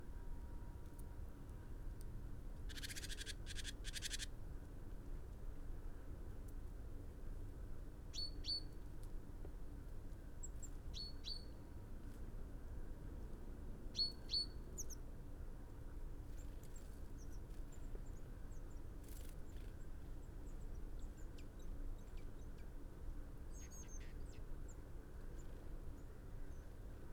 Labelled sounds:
Great Tit (Parus major)
- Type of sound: call
- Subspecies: newtoni
- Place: Ryedale District (near Weaverthorpe), North Yorkshire, England, United Kingdom
- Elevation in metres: 110
- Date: 2019-01-22 08:09